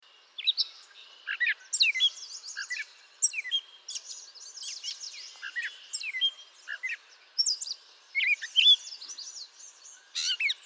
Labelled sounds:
Grey Catbird (Dumetella carolinensis)
- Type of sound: song
- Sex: male
- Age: adult
- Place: Magee Marsh - boardwalk, Lucas County, Ohio, United States
- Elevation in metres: 170
- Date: 2023-05-15 07:21
- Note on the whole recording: singing from a semi-exposed perch 5-6 m up